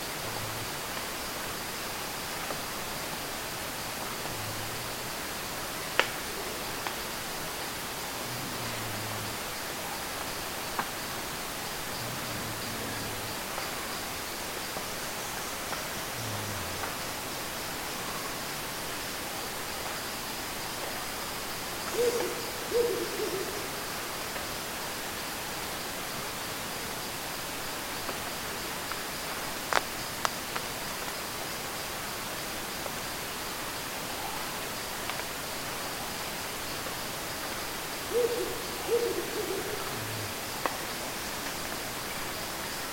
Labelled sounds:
African Wood Owl (Strix woodfordii)
- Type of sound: call